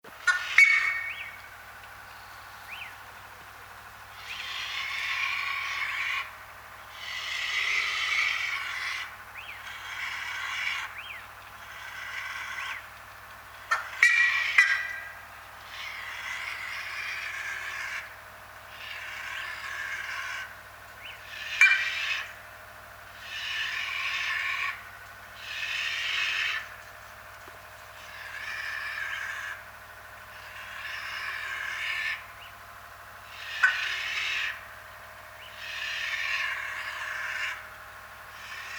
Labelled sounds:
Black-faced Ibis (Theristicus melanopis)
- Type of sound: begging call, call
- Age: juvenile
- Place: Estancia la Ascensión, Lago Buenos Aires, Santa Cruz, Argentina
- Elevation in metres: 220
- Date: 2018-01-24 20:00
- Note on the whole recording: About 100ft away up in a tree. Typical adult honking calls along with incredibly hoarse, somewhat demonic calls of begging juveniles